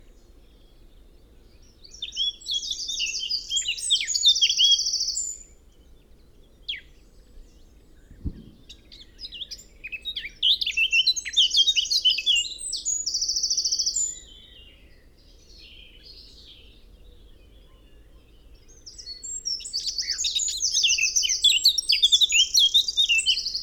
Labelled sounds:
Eurasian Blackcap (Sylvia atricapilla)
- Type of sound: call, song
- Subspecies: atricapilla
- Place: Ryedale District (near West Lutton), North Yorkshire, England, United Kingdom
- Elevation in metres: 100
- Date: 2018-05-08 06:38